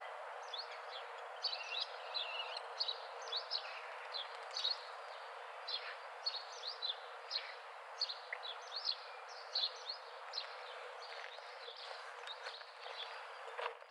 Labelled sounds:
House Sparrow (Passer domesticus)
- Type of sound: song
- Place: Bobingen / Schwettinger -in Bayern, Germany
- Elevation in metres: 516
- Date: 2021-02-24